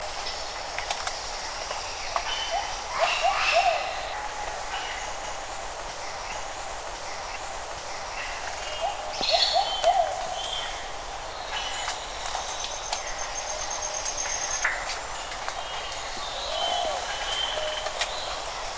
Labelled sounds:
Plumbeous Pigeon (Patagioenas plumbea)
- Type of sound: song
- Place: Rio Grande area, Bolivar, Venezuela
- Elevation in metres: 100
- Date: 1994-02-13
- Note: ID certainty 100%. (Archiv. tape 7 side A track 15 seq. B)